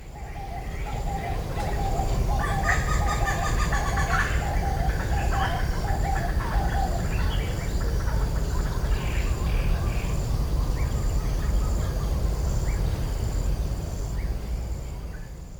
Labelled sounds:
Western Plantain-eater (Crinifer piscator)
- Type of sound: call
- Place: Forêt de Bängr-Weoogo, Ouagadougou, Burkina Faso
- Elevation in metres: 300
- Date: 2013-03-17 08:30